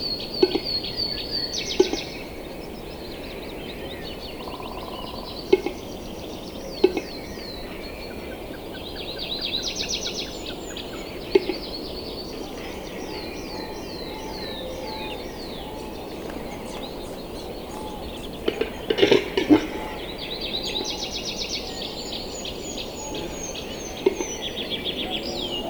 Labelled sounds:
Western Capercaillie (Tetrao urogallus)